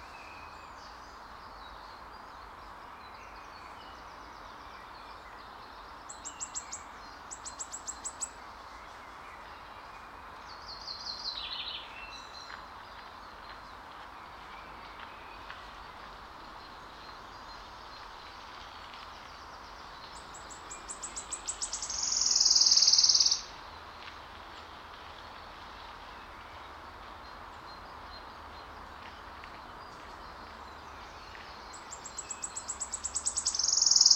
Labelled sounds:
Wood Warbler (Phylloscopus sibilatrix)
- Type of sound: song